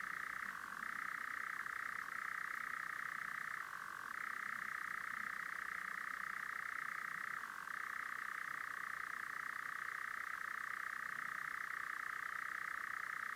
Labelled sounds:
European Nightjar (Caprimulgus europaeus)
- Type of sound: song